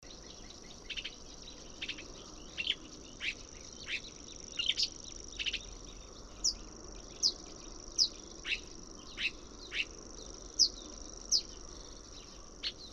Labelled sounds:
Marsh Warbler (Acrocephalus palustris)
- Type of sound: aberrant, song
- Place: Kapellån, Linköping Municipality, Östergötlands län, Sweden
- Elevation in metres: 70
- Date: 2022-06-06 02:00
- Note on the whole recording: A deviant very slow singing Marsh warbler